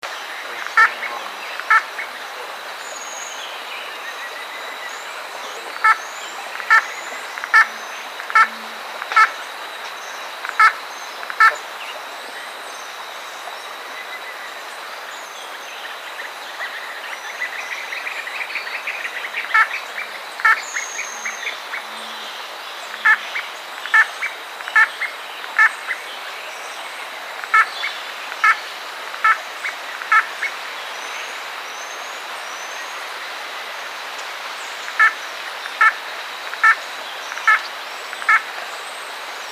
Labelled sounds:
Rio de Janeiro Antbird (Cercomacra brasiliana)
- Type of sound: song
- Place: Boa Nova, Wet Forest, state of Bahia, Brazil
- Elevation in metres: 850
- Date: 2010-02-10 07:10